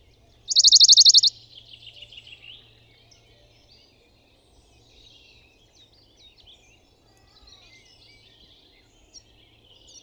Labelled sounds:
Western Bonelli's Warbler (Phylloscopus bonelli)
- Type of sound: song